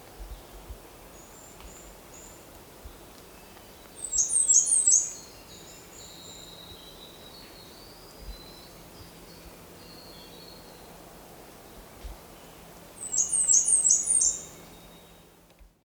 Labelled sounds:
American Redstart (Setophaga ruticilla)
- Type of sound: song